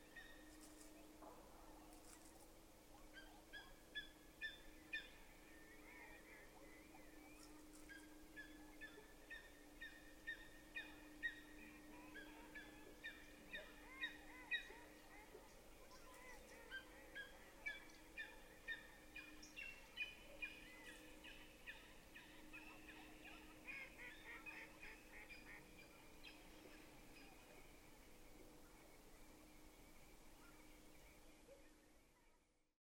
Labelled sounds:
Greater Spotted Eagle (Clanga clanga)
- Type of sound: call